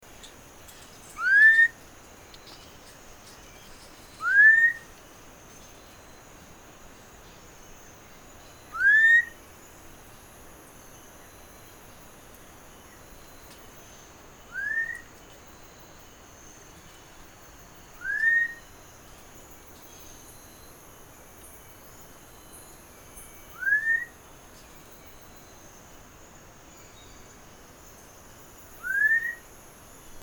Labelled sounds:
White-breasted Wood Wren (Henicorhina leucosticta)
- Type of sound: call
- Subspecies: inornata
- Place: Trail to the Rio Mira 4 km. west of Alto Tambo, Esmeraldas, Ecuador
- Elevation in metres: 600
- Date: 2011-07-30 09:00
- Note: natural vocalization; calls from a bird about 2m up in dense growth